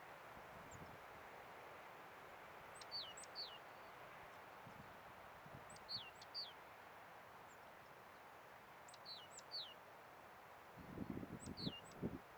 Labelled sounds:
Great Tit (Parus major)